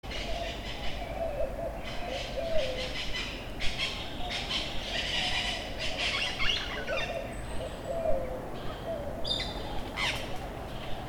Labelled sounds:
White-fronted Amazon (Amazona albifrons)
- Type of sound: call
- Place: Provincia de Guanacaste, Costa Rica
- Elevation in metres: 70
- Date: 2017-01-22 06:00